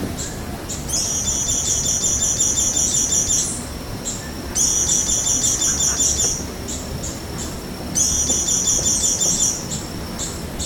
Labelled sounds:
White-throated Hummingbird (Leucochloris albicollis)
- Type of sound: song
- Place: Parque Provincial Araucaria, San Pedro, Misiones, Argentina
- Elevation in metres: 550
- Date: 2019-03-21 18:30